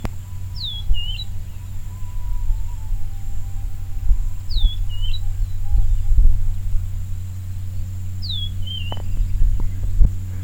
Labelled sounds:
Rufous-naped Lark (Mirafra africana)
- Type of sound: song
- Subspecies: tropicalis
- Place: Mabamba Swamp, Uganda
- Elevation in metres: 1100
- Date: 2023-06-25 09:00